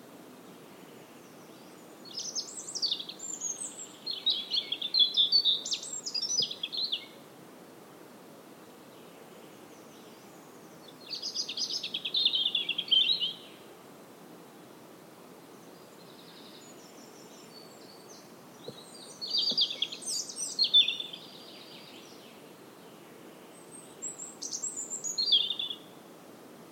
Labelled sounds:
European Robin (Erithacus rubecula)
- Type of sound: song